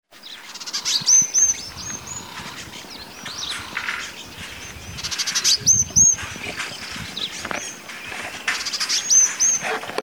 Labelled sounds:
African Grey Flycatcher (Melaenornis microrhynchus)
- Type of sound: song
- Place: Lake Manyara Ranch, Tanzania
- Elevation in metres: 1020
- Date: 2010-11-21 09:00